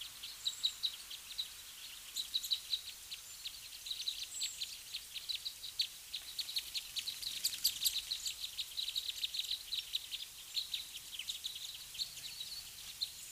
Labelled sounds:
Red Crossbill (Loxia curvirostra)